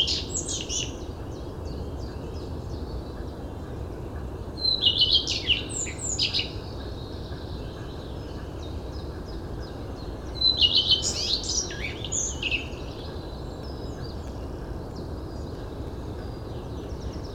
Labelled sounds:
Common Redstart (Phoenicurus phoenicurus)
- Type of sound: song